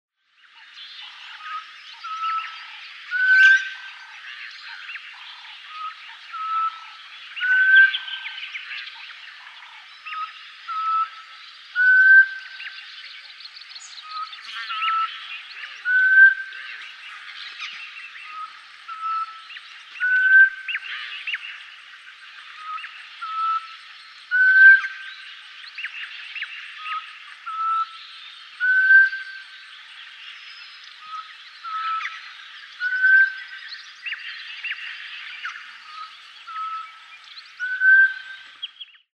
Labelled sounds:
Black Cuckoo (Cuculus clamosus)
- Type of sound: song
- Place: Mahango Game reserve, Namibia
- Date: 2016-11-19 9:00